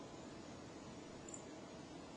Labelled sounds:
European Robin (Erithacus rubecula)
- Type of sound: flight call
- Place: Lekkerkerk, Nederlek, Zuid-Holland, Netherlands
- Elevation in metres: 0
- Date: 2019-09-21 06:26